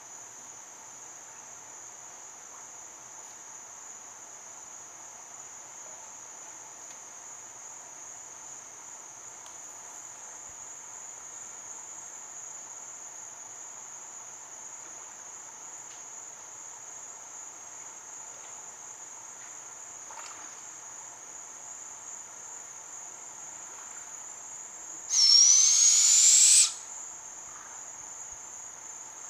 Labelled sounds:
Barred Owl (Strix varia)
- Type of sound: begging call